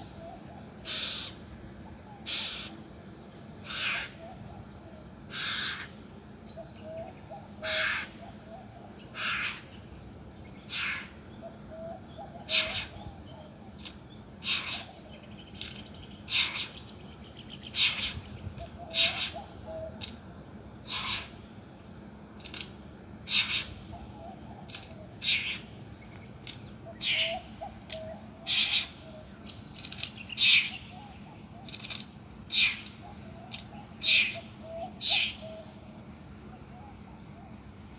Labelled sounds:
Great Bowerbird (Chlamydera nuchalis)
- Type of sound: song